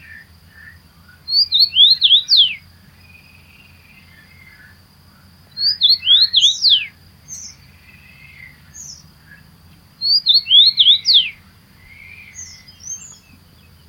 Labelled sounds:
Common Rosefinch (Carpodacus erythrinus)
- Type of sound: song